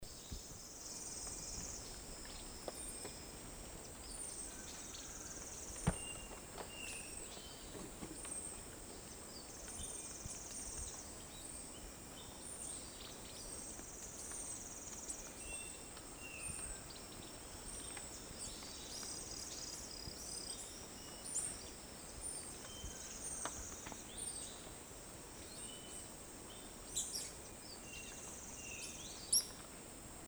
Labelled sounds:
Grey-mantled Wren (Odontorchilus branickii)
- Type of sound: song
- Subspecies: minor
- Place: Ecuador 20km NNE Pedro Vicente Maldonado, Imbabura, Ecuador
- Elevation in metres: 500
- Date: 1997-07-14 09:10